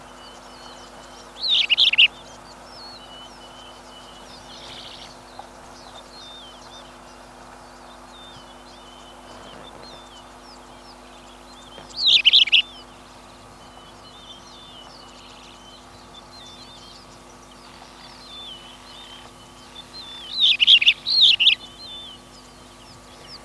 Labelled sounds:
Abyssinian Wheatear (Oenanthe lugubris)
- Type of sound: song
- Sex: male
- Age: adult
- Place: Hells Gate National Park (near Sulmac Village), Naivasha, Nakuru County, Kenya
- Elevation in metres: 1900
- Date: 2023-06-13 08:00